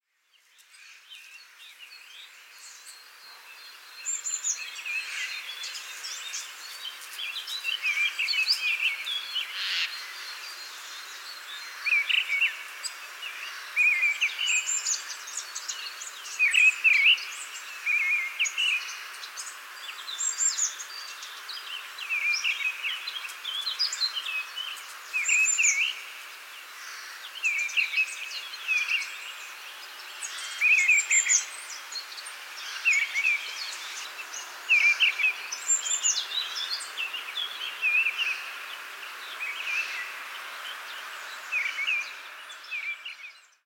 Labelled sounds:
Mistle Thrush (Turdus viscivorus)
- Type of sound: song
- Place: col de Vence, CORENC, France
- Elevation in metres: 750
- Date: 2010-04-20 10:15